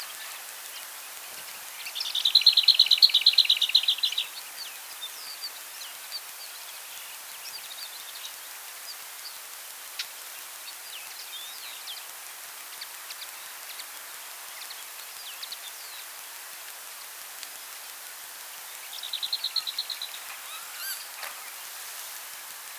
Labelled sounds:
Lesser Whitethroat (Curruca curruca)
- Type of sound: call, song
- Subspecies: curruca
- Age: adult
- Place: De Tuintjes (near De Cocksdorp), Texel, Noord-Holland, Netherlands
- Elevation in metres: 0
- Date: 2022-04-28 14:52
- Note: High Pass Filter: 1,5 kHz